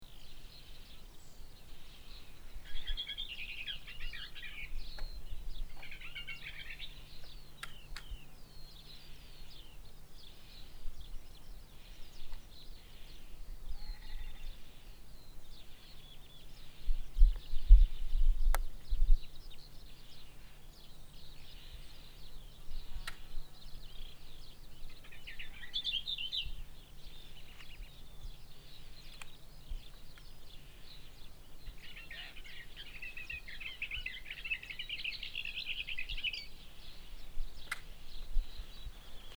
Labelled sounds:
Booted Warbler (Iduna caligata)
- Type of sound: song
- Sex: male
- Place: Dunrossness, Shetland Islands, Scotland, United Kingdom
- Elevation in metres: 10
- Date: 2020-06-01 16:30
- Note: Song from vagrant in garden